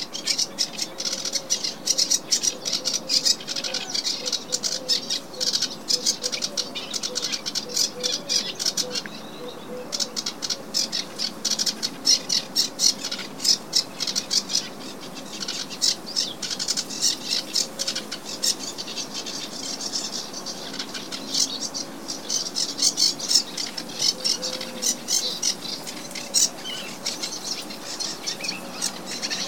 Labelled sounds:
Eurasian Reed Warbler (Acrocephalus scirpaceus)
- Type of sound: song